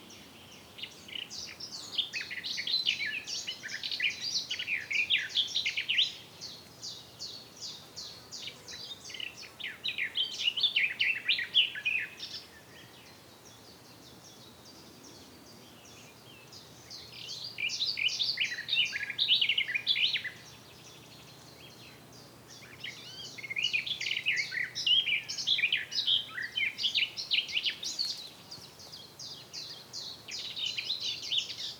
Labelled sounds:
Garden Warbler (Sylvia borin)
- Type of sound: song